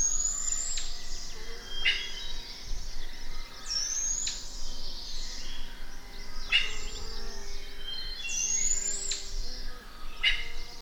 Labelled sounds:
Lady Amherst's Pheasant (Chrysolophus amherstiae)
- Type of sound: call